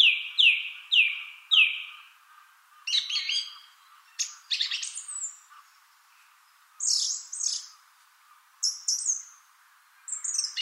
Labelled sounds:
Song Thrush (Turdus philomelos)
- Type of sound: song